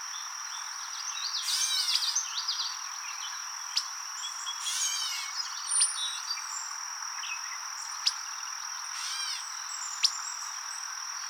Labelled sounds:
Willow Flycatcher (Empidonax traillii)
- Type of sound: call